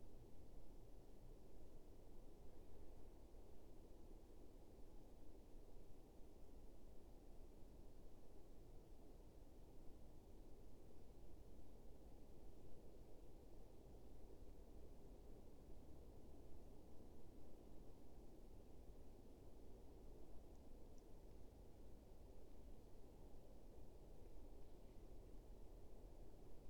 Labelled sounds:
Great Grey Owl (Strix nebulosa)
- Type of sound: song